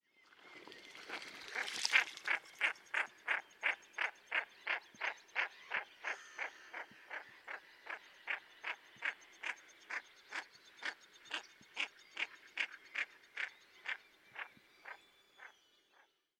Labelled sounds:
Red-breasted Merganser (Mergus serrator)
- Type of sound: call, flight call
- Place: Robertsfors Ö, Robertsfors Municipality, Västerbottens län, Sweden
- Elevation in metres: 0
- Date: 2021-07-03 03:00